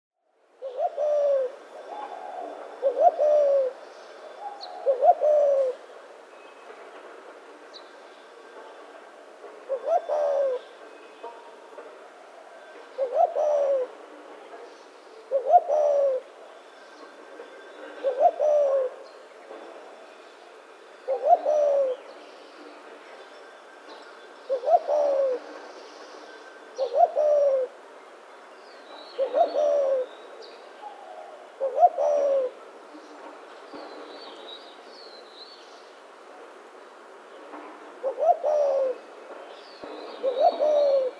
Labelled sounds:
Spotted Dove (Spilopelia chinensis)
- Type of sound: song
- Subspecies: chinensis
- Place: Tianlin Community, Shanghai, China
- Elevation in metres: 10
- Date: 2021-04-03 08:00